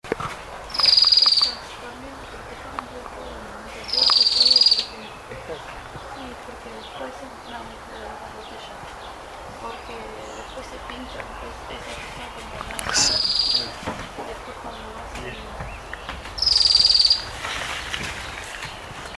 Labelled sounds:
Thorn-tailed Rayadito (Aphrastura spinicauda)
- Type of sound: call
- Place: San Carlos de Bariloche, Bariloche, Río Negro, Argentina
- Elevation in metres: 800
- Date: 2019-01-16 07:30
- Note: About 20ft away in suburban neighborhood with many large conifers